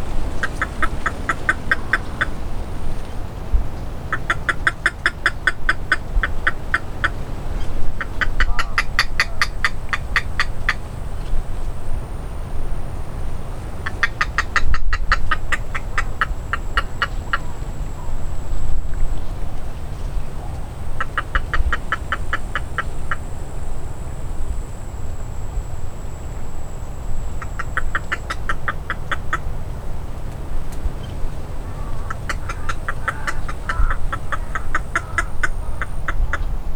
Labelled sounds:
Green Heron (Butorides virescens)
- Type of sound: call